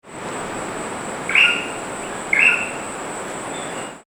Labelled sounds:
Polynesian Wattled Honeyeater (Foulehaio carunculatus)
- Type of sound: call
- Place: Amouli, Sa'Ole, Eastern, United States
- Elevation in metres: 70
- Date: 2014-01-16 07:00
- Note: Call/song start variant